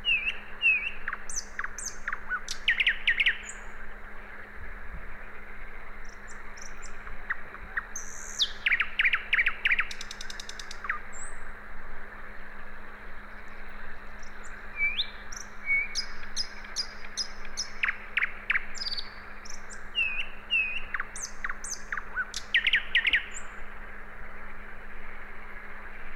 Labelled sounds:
Thrush Nightingale (Luscinia luscinia)
- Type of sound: song